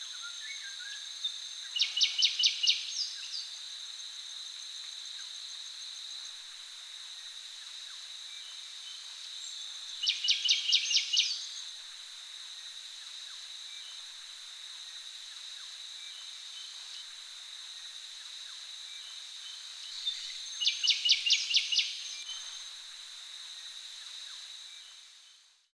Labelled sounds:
Cinnamon Bracken Warbler (Bradypterus cinnamomeus)
- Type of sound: song